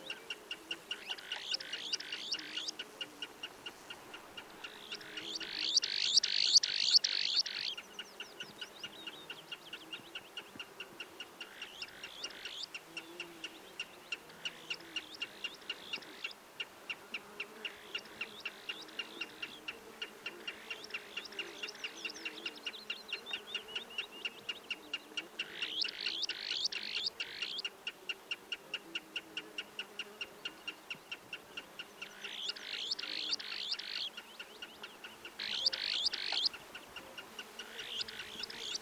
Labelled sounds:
Broad-billed Sandpiper (Calidris falcinellus)
- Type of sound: song